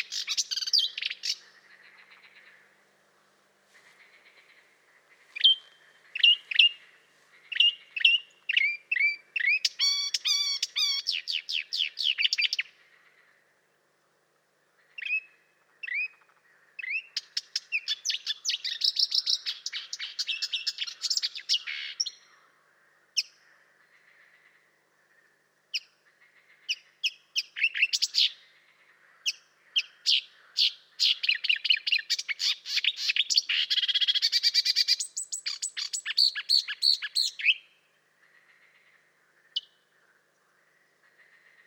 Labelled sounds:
Marsh Warbler (Acrocephalus palustris)
- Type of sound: song